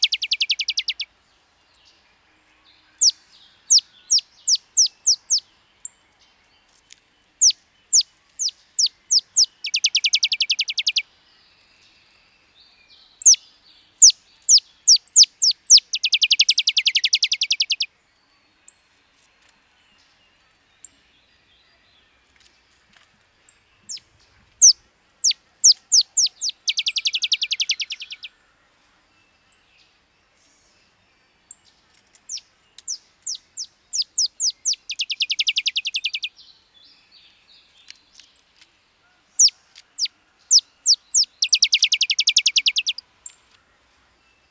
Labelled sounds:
Olive Sparrow (Arremonops rufivirgatus)
- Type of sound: song